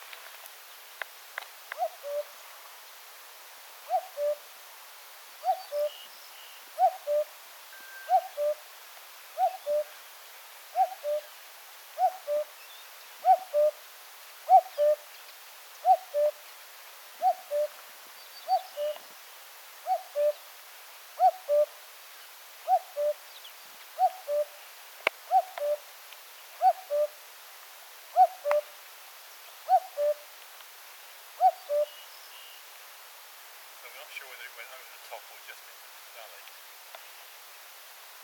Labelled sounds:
Common Cuckoo (Cuculus canorus)
- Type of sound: call
- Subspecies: subtelephonus
- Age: adult
- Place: Aktogay, Raiymbek District, Almaty Province, Kazakhstan
- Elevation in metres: 1400
- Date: 2023-05-19 14:45
- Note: Natural vocalizations of repeated calls from single individual, perched at edge of canyon cliff about 100 meters away. Probably the same individual as recorded 15 minutes previously as XC807945